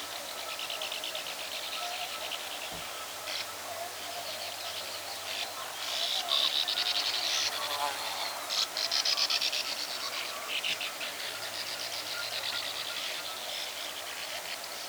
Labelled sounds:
Sand Martin (Riparia riparia)